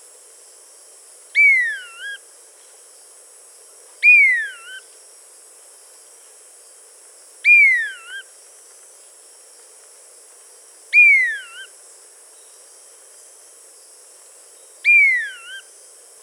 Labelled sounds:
Dusky-tailed Flatbill (Ramphotrigon fuscicauda)